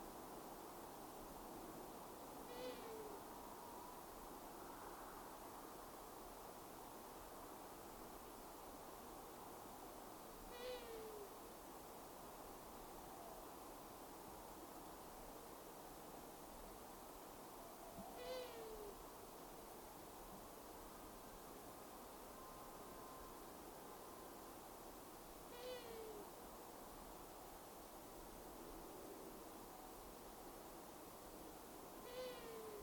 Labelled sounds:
Long-eared Owl (Asio otus)
- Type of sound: call